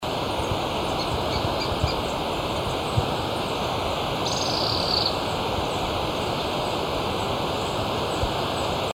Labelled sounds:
Ecuadorian Tyrannulet (Phylloscartes gualaquizae)
- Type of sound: call
- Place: Morona-Santiago: w-slope Cord. de Cutucú, Ecuador
- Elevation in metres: 1230
- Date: 2002-08-23 10:30